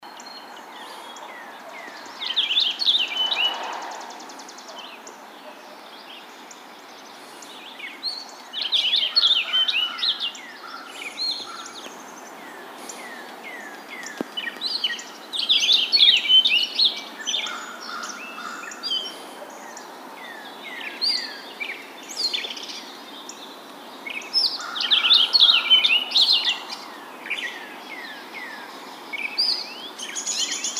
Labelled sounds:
Purple Finch (Haemorhous purpureus)
- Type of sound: song
- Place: City of Jamestown, Chautauqua County, New York, United States
- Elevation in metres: 460
- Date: 2022-06-20 07:00